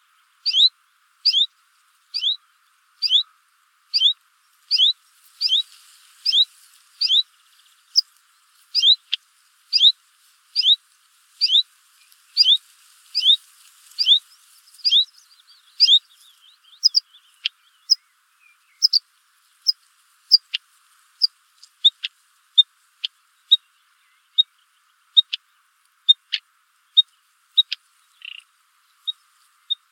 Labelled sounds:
Bluethroat (Luscinia svecica)
- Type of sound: call
- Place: Fieler Moor-West, Norderwurth, Dithmarschen, Schleswig-Holstein, Germany
- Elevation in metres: 1
- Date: 2011-06-01
- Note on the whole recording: in pastures with ditches and shrubs. Remark that various alarm calls are imitated: Phylloscopus trochilus, Phylloscopus collybita, Motacilla ?flava, Fringilla coelebs, Anthus pratensis. sec 36 ff. seem to be original Luscinia svecica calls (or imtitated Saxicola torquatus?)